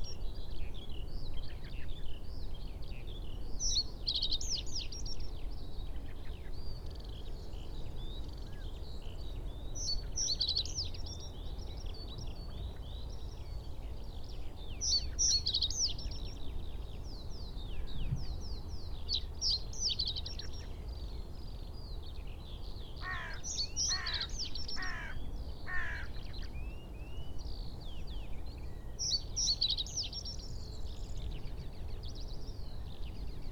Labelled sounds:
Common Reed Bunting (Emberiza schoeniclus)
- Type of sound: song